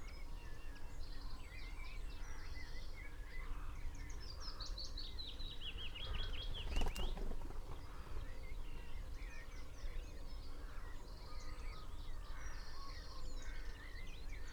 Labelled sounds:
Willow Warbler (Phylloscopus trochilus)
- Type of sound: song